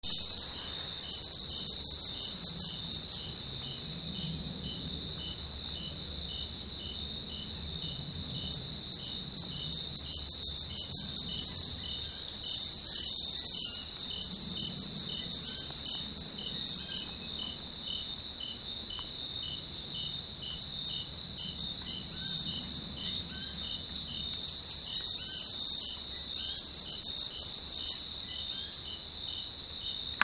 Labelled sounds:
Three-striped Warbler (Basileuterus tristriatus)
- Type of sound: call, song
- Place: Tena, Cundinamarca, Colombia
- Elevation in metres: 1900
- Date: 2018-06-25 06:30